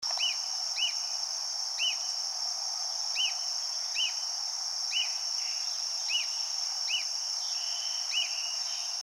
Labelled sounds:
Bran-colored Flycatcher (Myiophobus fasciatus)
- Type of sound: call
- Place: São José dos Campos, São Paulo, Brazil
- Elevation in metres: 550
- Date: 2011-12-21 10:00